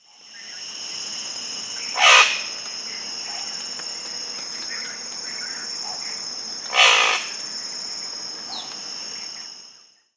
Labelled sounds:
Masked Shining Parrot (Prosopeia personata)
- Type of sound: call
- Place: Navosa, Nadroga-Navosa, Western Division, Fiji
- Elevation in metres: 120
- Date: 2017-04-28 07:00